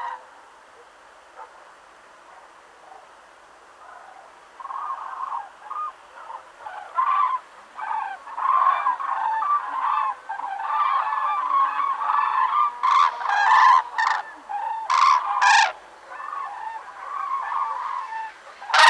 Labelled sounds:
Black-necked Crane (Grus nigricollis)